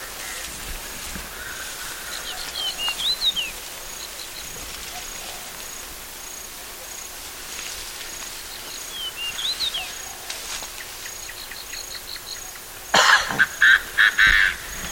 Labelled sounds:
Chinese Francolin (Francolinus pintadeanus)
- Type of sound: call